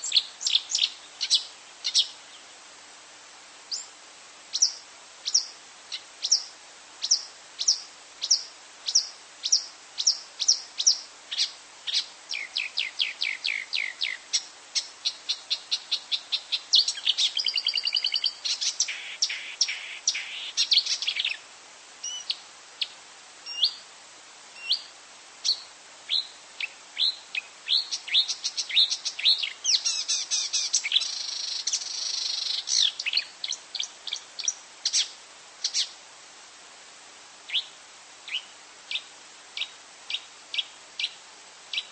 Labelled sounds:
Marsh Warbler (Acrocephalus palustris)
- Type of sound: song